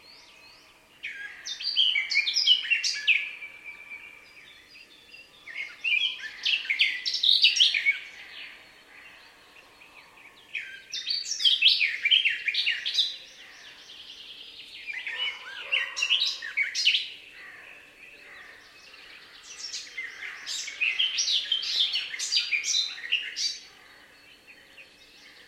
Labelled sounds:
Garden Warbler (Sylvia borin)
- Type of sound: imitation, song, mimicry/imitation
- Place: Grystaviken, Enköping, Uppsala län, Sweden
- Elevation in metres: 0
- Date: 2018-05-19 04:30